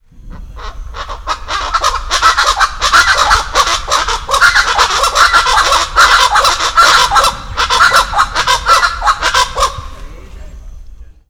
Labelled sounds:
Little Chachalaca (Ortalis motmot)
- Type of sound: call
- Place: Presidente Figueiredo, Amazonas, Brazil
- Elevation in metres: 150
- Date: 2016-10-31 17:00
- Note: Small flock gathering to overnight roost